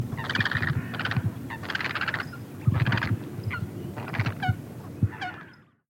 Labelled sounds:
Great Egret (Ardea alba)
- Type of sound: flight call
- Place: Gampelen, Erlach, Bern, Switzerland
- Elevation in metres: 440
- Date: 2016-02-17 17:00